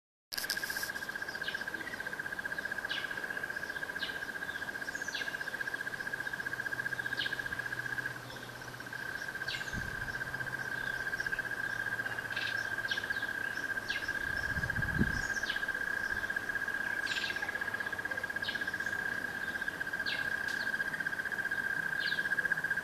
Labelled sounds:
Crested Barbet (Trachyphonus vaillantii)
- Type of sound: song
- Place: Tshwane (near Pretoria), Pretoria, Gauteng, South Africa
- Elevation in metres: 1400
- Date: 2013-10-27 10:00
- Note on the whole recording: Two birds in a tree, weather was sunny